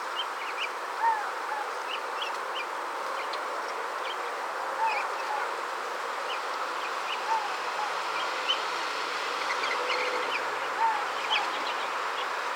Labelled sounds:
Inca Dove (Columbina inca)
- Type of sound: call